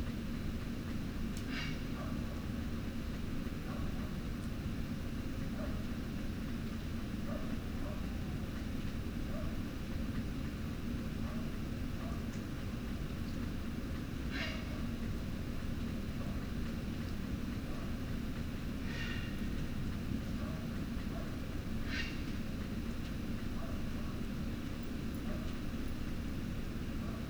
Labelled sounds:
Purple Heron (Ardea purpurea)
- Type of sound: nocturnal flight call